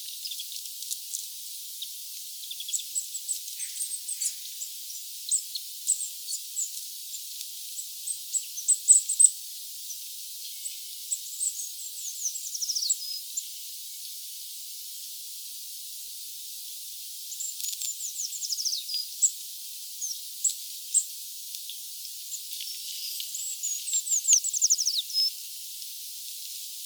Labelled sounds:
Eurasian Treecreeper (Certhia familiaris)